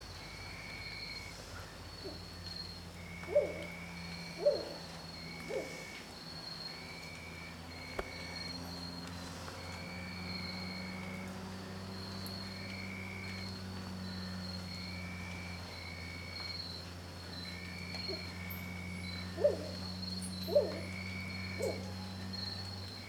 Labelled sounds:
Mottled Owl (Strix virgata)
- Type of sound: song
- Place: Concepción de Ataco, Ahuachapán, El Salvador
- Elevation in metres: 1300
- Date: 2017-07-31 04:30